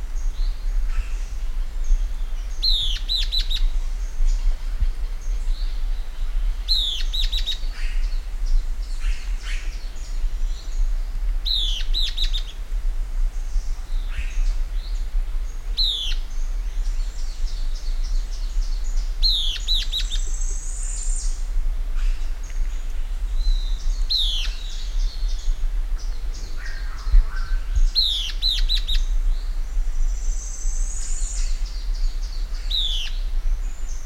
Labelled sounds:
Euler's Flycatcher (Lathrotriccus euleri)
- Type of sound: song